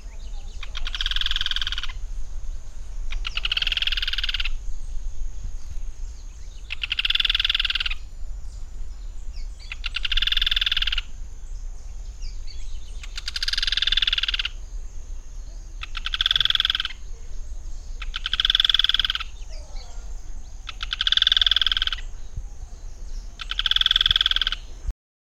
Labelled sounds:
Yellow-chinned Spinetail (Certhiaxis cinnamomeus)
- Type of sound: song